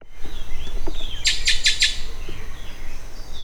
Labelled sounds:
Black-headed Saltator (Saltator atriceps)
- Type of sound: call
- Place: Pooks Hill Lodge (near Springfield), Cayo District, Belize
- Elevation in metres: 90
- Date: 2023-04-20 07:02